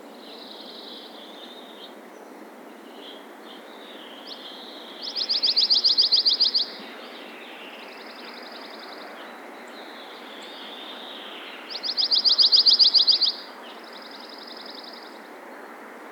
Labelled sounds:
Dark-eyed Junco (Junco hyemalis)
- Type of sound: song